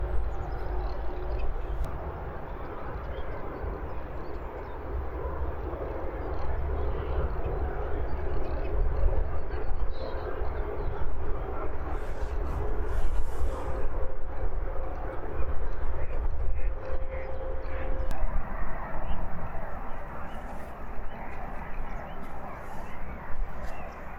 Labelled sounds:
Garganey (Spatula querquedula)
- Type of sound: flight call
- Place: Naturbeobachtung Okeraue Rieselfelder (near Braunschweig), Niedersachsen, Germany
- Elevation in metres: 60
- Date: 2021-04-30 08:00
- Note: Faint calls below 3,0k, NOT seen on the sonagram. Bird was seen calling. Many disturbing noises (nearby street & autobahn), noise reduced by audacity filtering (-8DB), recorded with Olympus LS-P2